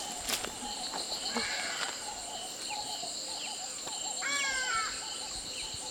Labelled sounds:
Hadada Ibis (Bostrychia hagedash)
- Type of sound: call
- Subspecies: brevirostris
- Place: Mole National Park, Ghana
- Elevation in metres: 150
- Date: 2021-11-01 08:00